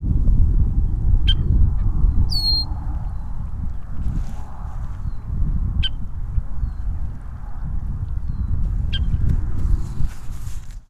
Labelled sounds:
Sora (Porzana carolina)
- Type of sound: call
- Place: Sutherlin, Douglas County, Oregon, United States
- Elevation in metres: 120
- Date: 2023-02-24 12:00